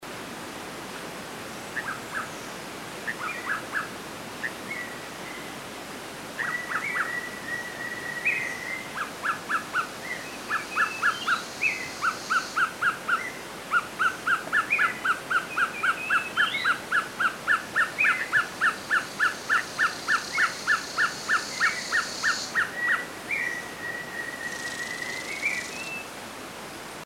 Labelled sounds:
Blackish Tapaculo (Scytalopus latrans)
- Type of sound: song
- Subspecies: latrans
- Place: Antioquia: Páramo de Frontino, Colombia
- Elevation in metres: 3150
- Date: 2004-08-14 05:52
- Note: Tape ref. B 45-50